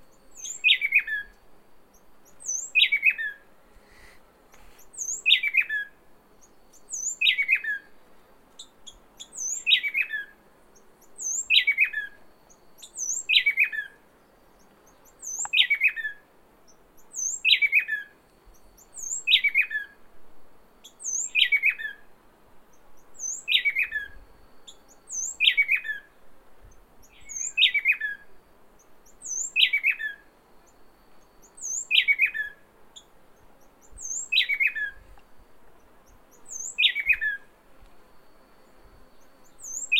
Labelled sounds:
Grey-breasted Wood Wren (Henicorhina leucophrys)
- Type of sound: song